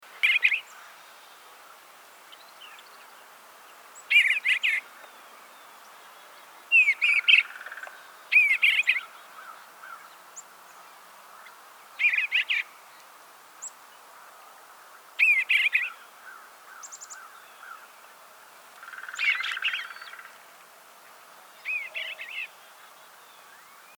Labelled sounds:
Eastern Bluebird (Sialia sialis)
- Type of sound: call, pair
- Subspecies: sialis
- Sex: female, male
- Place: Cobb Lake area, Norvell Township, Jackson County, Michigan, United States
- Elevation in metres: 300
- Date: 2017-02-20 09:57